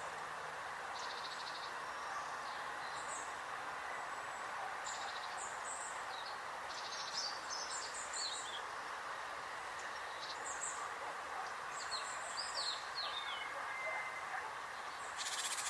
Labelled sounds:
European Robin (Erithacus rubecula)